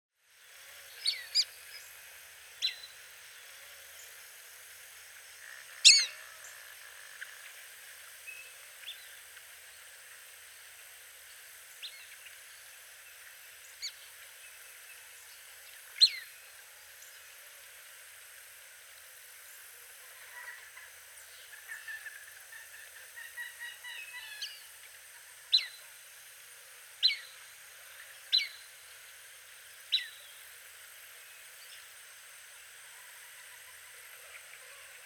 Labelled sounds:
Black-bellied Whistling Duck (Dendrocygna autumnalis)
- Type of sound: call
- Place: Orlando Wetlands, Christmas, Orange County, Florida, United States
- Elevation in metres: 0
- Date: 2013-10-08 08:55
- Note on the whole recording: on tree over marsh